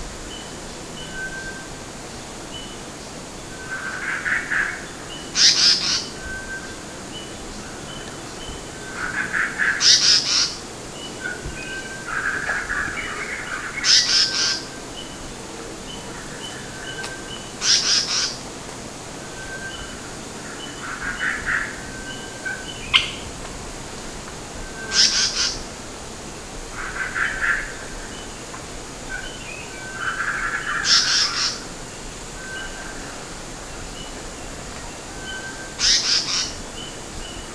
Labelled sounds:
Blue-mantled Crested Flycatcher (Trochocercus cyanomelas)
- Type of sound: call